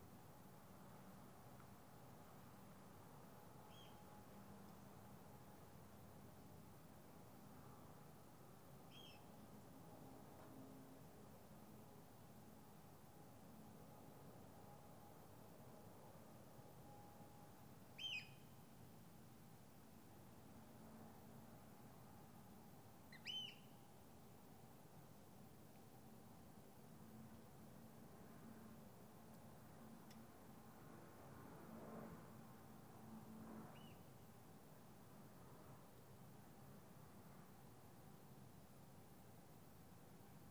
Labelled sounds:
Eurasian Oystercatcher (Haematopus ostralegus)
- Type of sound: flight call